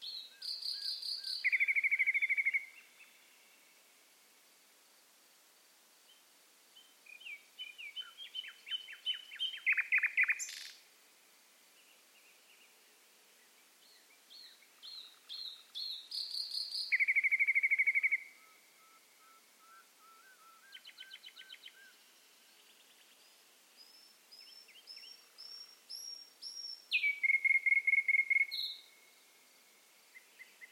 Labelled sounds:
Common Nightingale (Luscinia megarhynchos)
- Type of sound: song